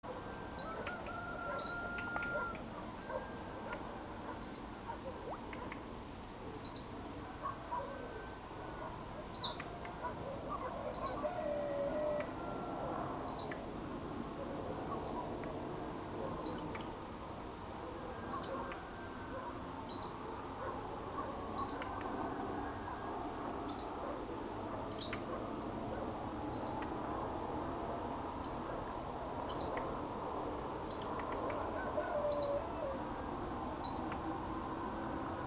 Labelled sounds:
Common Chiffchaff (Phylloscopus collybita)
- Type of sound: call
- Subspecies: tristis
- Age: juvenile
- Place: Yashkul', Yashkulsky District, Republic of Kalmykia, Russian Federation
- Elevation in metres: -10
- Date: 2023-09-11 06:00